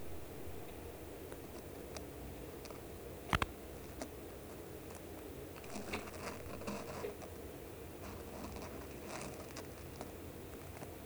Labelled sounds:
Poecilimon bilgeri
- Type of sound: calling song